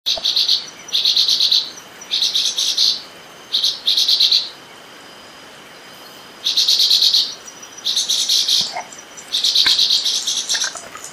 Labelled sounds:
Chestnut-bellied Euphonia (Euphonia pectoralis)
- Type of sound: song
- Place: Foz do Iguaçu, Foz do Iguaçu, Paraná, Brazil
- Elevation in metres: 180
- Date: 2017-09-22 10:38